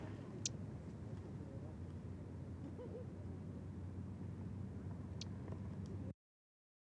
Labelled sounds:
Dusky Warbler (Phylloscopus fuscatus)
- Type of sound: alarm call, call
- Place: Schoorl, Bergen, Noord-Holland, Netherlands
- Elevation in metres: 10
- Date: 2020-10-18 15:30
- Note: In buckthorn nearby sea. Handful of twitchers